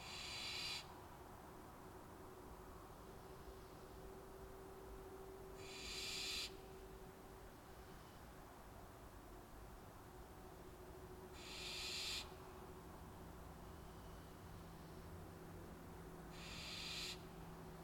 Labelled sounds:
Western Barn Owl (Tyto alba)